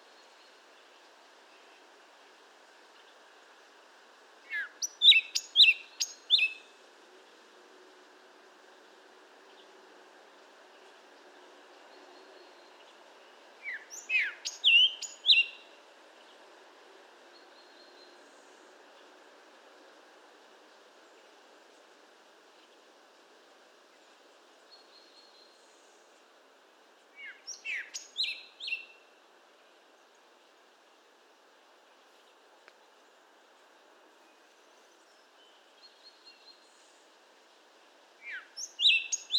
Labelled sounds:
Blue Mockingbird (Melanotis caerulescens)
- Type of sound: song